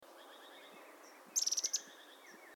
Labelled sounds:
White-crested Tyrannulet (Serpophaga subcristata)
- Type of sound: song?
- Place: Pedra de Baú, Campos do Jordao, SP, Brazil
- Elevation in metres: 1700
- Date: 2010-08-28 06:58
- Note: Bird not seen, id by Nacho Areta & Alvaro Riccetto